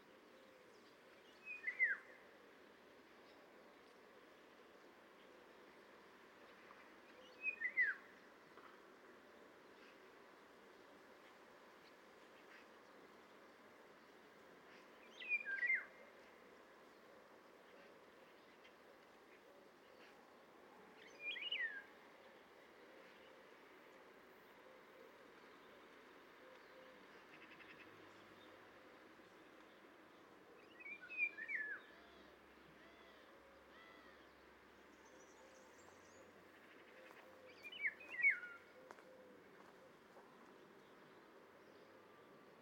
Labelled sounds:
Eurasian Golden Oriole (Oriolus oriolus)
- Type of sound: song